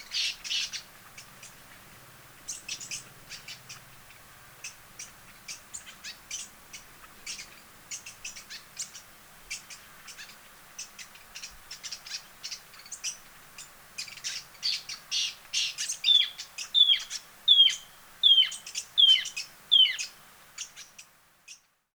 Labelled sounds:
Orange-eyed Thornbird (Phacellodomus erythrophthalmus)
- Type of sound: canto/chamado